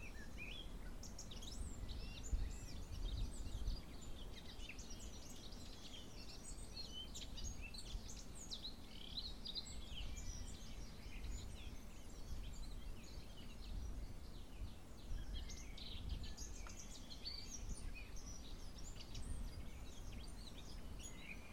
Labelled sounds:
Eurasian Blackcap (Sylvia atricapilla)
- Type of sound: song